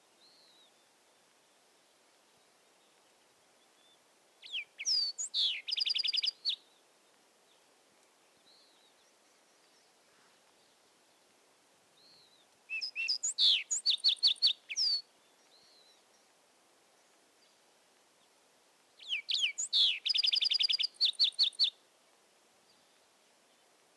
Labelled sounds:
Lark Sparrow (Chondestes grammacus)
- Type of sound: song